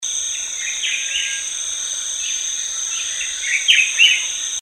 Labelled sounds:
Red-tailed Greenbul (Criniger calurus)
- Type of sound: song
- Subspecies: calurus
- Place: Korup National Park, Cameroon
- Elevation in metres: 100
- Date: 2012-03-30